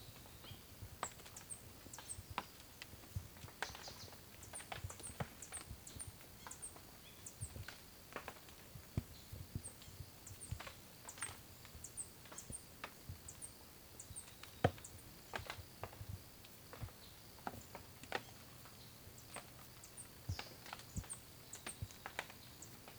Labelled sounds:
Versicolored Emerald (Chrysuronia versicolor)
- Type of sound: song
- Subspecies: versicolor
- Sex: male
- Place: Corupá, Santa Catarina, Brazil
- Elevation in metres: 480
- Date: 2018-10-06 10:30